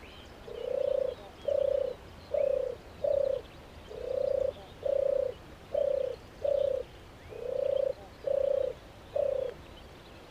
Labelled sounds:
European Turtle Dove (Streptopelia turtur)
- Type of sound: song